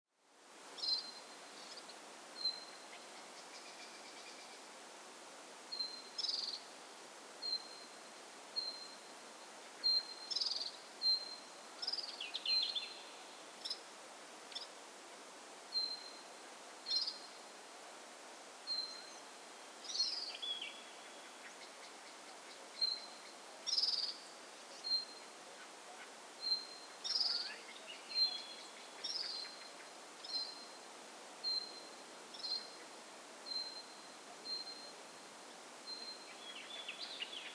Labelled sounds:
Red-fronted Serin (Serinus pusillus)
- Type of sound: call
- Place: Khakestar, Razavi Khorasan Province, Iran
- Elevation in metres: 1600
- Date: 2022-05-02 13:20